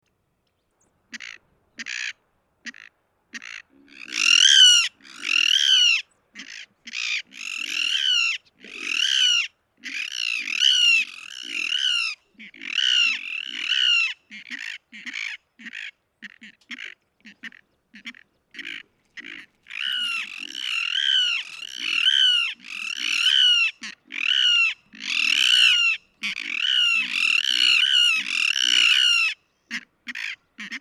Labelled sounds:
Rouget's Rail (Rougetius rougetii)
- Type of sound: song
- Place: Sanetti Plateau, Ethiopia
- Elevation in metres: 4000
- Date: 2015-11-01 07:30
- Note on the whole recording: song duet from the same pair as in XC294197, in response to playback of that cut. Some background noise from other people in the car after the 1:00 mark